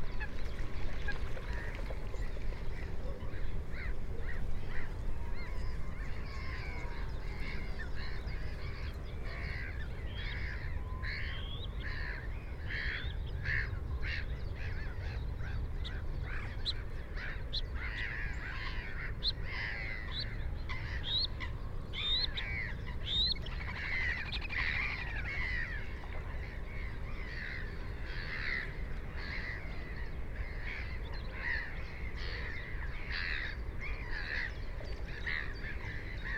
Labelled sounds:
Black-necked Grebe (Podiceps nigricollis)
- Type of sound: song